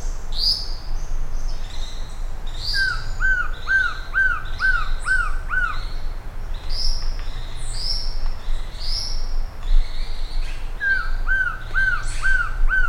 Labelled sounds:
Black-throated Trogon (Trogon rufus)
- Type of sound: song